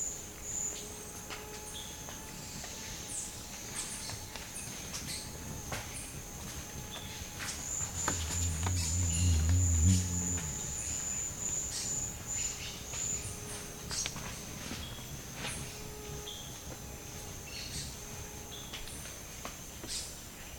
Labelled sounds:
Short-billed Honeycreeper (Cyanerpes nitidus)